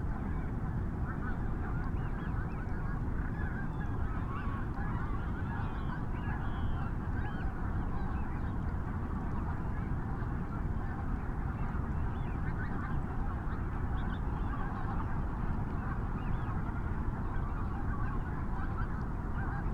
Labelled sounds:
Pink-footed Goose (Anser brachyrhynchus)